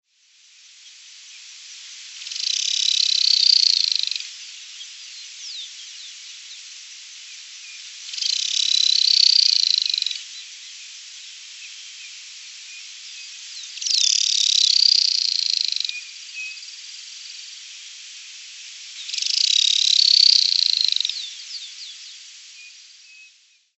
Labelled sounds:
Short-billed Canastero (Asthenes baeri)
- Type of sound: song
- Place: Gualeguaychu, Entre Rios, Argentina
- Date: 2003-01-25 10:00